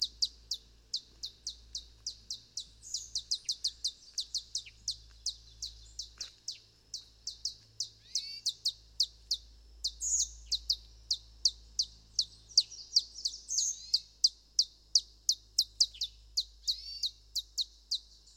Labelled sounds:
Rufous-capped Brushfinch (Atlapetes pileatus)
- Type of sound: alarm call
- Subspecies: pileatus
- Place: Concordia Municipality, Sinaloa, Mexico
- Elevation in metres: 2000
- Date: 2020-07-10 10:00